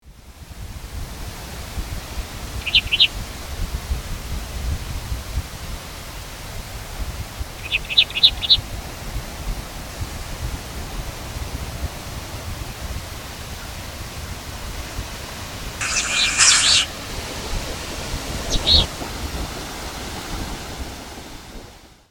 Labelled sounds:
Sombre Tit (Poecile lugubris)
- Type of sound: song
- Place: Terassite, Strelcha, Pazardzhik Province, Bulgaria
- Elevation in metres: 600
- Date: 2015-07-11 16:09